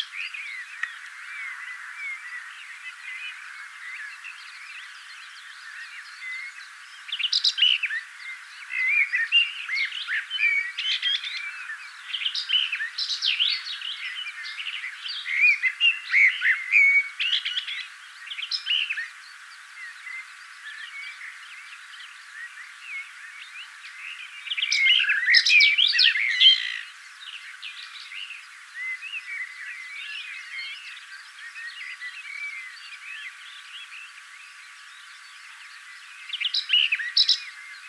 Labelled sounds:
Barred Warbler (Curruca nisoria)